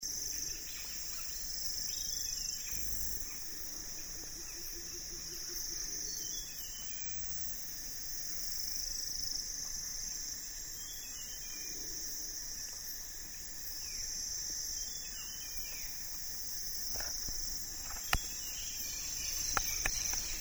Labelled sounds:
Banggai Jungle Flycatcher (Cyornis pelingensis)
- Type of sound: song
- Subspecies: pelingensis
- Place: north-east of Kawalu, Peleng (site 2), Indonesia
- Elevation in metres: 50
- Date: 2011-06-26 07:40
- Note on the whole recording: The song of this species is relatively quiet and easy to overlook with all the insect noise on this island